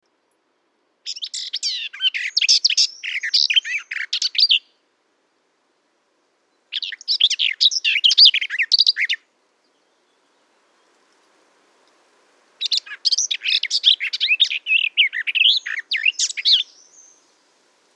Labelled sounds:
Garden Warbler (Sylvia borin)
- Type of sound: song
- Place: Zwinbosjes, Knokke-Heist, West-Vlaanderen, Belgium
- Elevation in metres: 0
- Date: 2018-05-16